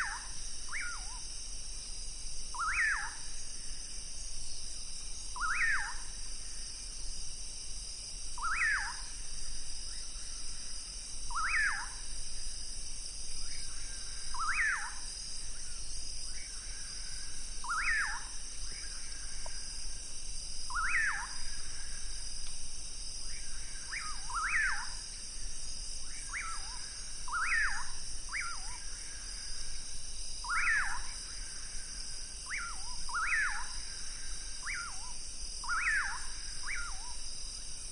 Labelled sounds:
Pauraque (Nyctidromus albicollis)
- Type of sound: song